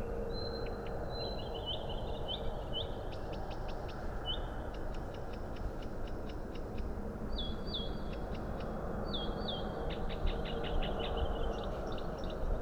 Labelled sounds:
Blyth's Reed Warbler (Acrocephalus dumetorum)
- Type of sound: song